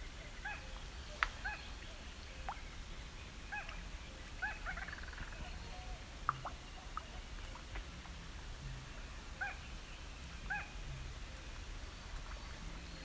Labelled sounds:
Little Crake (Zapornia parva)
- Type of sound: song